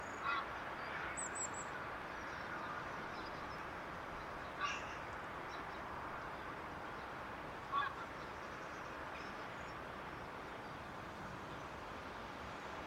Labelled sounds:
Greylag Goose (Anser anser)
- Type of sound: flight call
- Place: Brederolaan, Eindhoven, Noord-Brabant, Netherlands
- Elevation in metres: 20
- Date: 2024-02-28 09:46